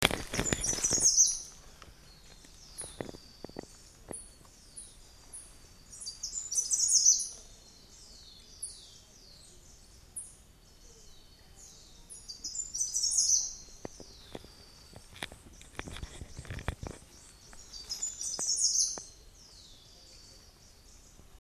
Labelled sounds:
White-lored Warbler (Myiothlypis conspicillata)
- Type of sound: song
- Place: RNA El Dorado, Sierra de Santa Marta, Magdalena, Colombia
- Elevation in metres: 1800